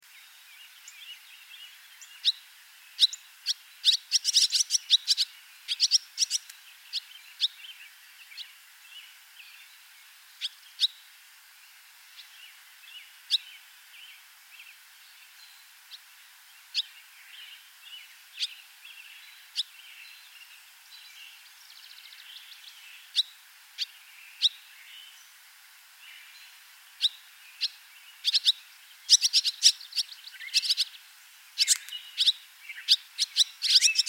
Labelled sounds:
Barn Swallow (Hirundo rustica)
- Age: juvenile
- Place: Skippack (near Collegeville), Montgomery, Pennsylvania, United States
- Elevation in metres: 50
- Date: 2013-06-22 08:30
- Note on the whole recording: 5 perched on wires, calls speed up as adult approaches